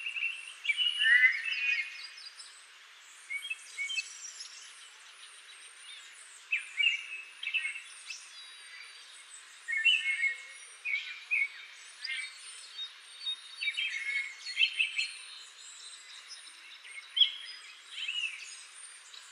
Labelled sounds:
Black Thrush (Turdus infuscatus)
- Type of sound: song